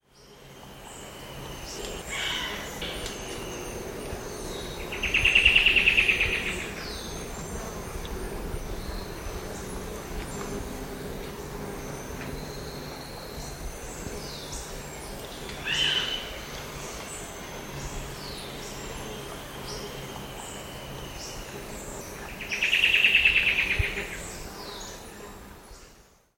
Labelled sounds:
Roraiman Antwren (Herpsilochmus roraimae)
- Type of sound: song
- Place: La Escalera, Bolívar, Venezuela
- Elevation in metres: 1400
- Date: 2015-02-10 09:00